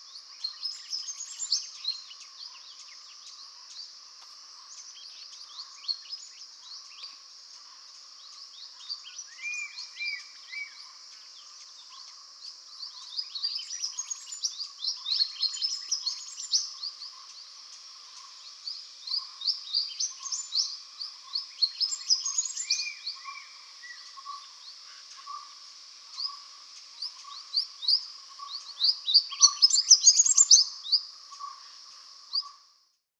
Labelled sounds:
Orange Minivet (Pericrocotus flammeus)
- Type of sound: song